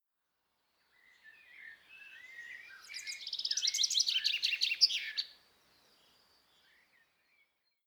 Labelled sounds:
Common Chaffinch (Fringilla coelebs)
- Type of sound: song
- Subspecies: coelebs
- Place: Rõude, Lääne-Nigula Parish, Lääne maakond, Estonia
- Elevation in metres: 10
- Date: 2019-05-06 16:00